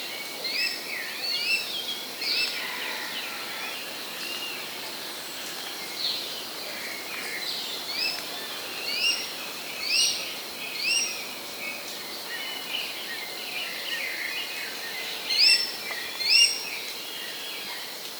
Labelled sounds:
Rufous-thighed Hawk (Accipiter erythronemius)
- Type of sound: call
- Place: Campo Mourão, Paraná, Brazil
- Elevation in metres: 650
- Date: 2015-02-28 07:00